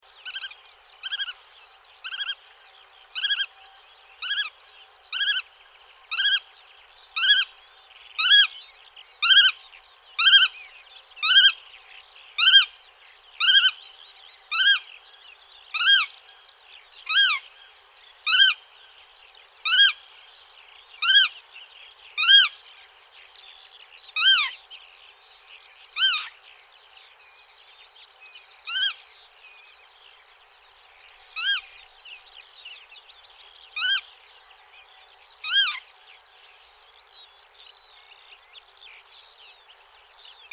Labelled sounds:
Black-tailed Godwit (Limosa limosa)
- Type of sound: alarm call, flight call
- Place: Gmina Szreńsk (near Doziny), Mława County, Masovian Voivodeship, Poland
- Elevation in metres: 110
- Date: 2014-06-03 10:00